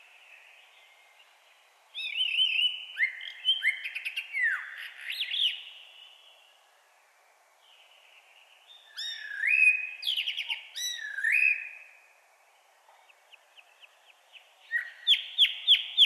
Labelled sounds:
Chinese Blackbird (Turdus mandarinus)